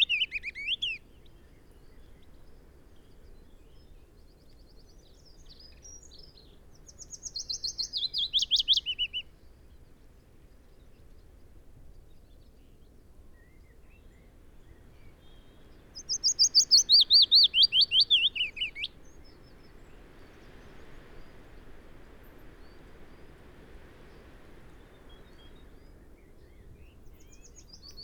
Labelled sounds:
Willow Warbler (Phylloscopus trochilus)
- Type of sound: song